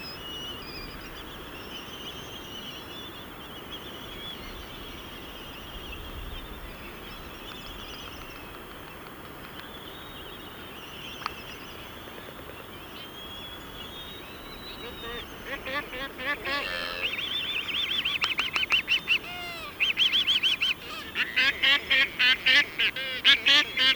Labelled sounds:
Black-footed Albatross (Phoebastria nigripes)